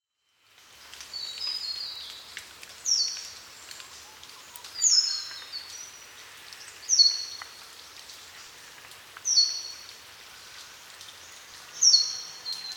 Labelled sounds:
Scarlet Myzomela (Myzomela sanguinolenta)
- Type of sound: song
- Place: Royal National Park (near Lilyvale), New South Wales, Australia
- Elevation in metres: 220
- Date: 2013-09-03 10:00